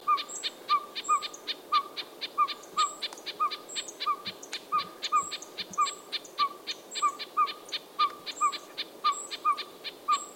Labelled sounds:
Mountain Pygmy Owl (Glaucidium gnoma)
- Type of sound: call
- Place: Rustler Park, Chiricahua Mountains, Cochise County, Arizona, United States
- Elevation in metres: 2600
- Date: 2014-11-09 13:54
- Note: Recorded close to the buildings at Rustler Park. Seen and photographed. Habitat: coniferous forest Modifications to the file: cropped Equipment: Olympus LS-10, Telinga 22 inch dish, and a Sennheiser ME62 microphone